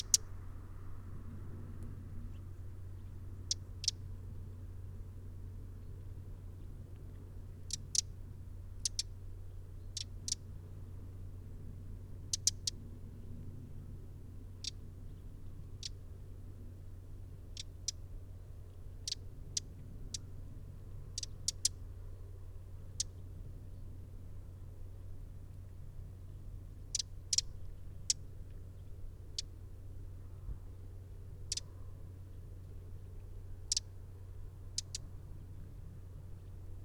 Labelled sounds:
Eurasian Wren (Troglodytes troglodytes)
- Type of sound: call
- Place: Ryedale District (near West Lutton), North Yorkshire, England, United Kingdom
- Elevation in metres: 100
- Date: 2018-01-08 08:50